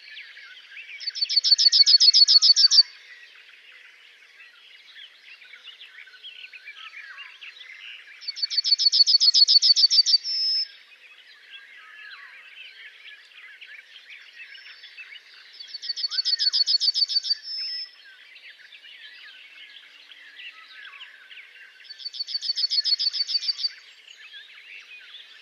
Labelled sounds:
Yellowhammer (Emberiza citrinella)
- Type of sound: song